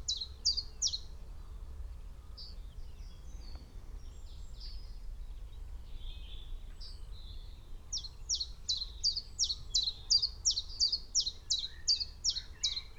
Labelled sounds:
Common Chiffchaff (Phylloscopus collybita)